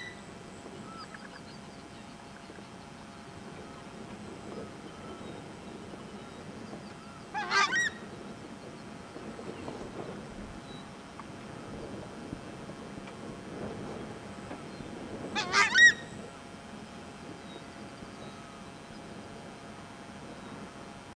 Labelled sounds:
Southern Screamer (Chauna torquata)
- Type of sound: song